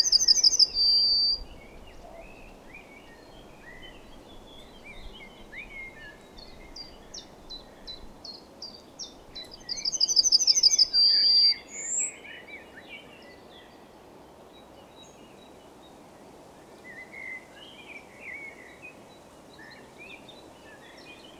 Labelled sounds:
Yellowhammer (Emberiza citrinella)
- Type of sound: song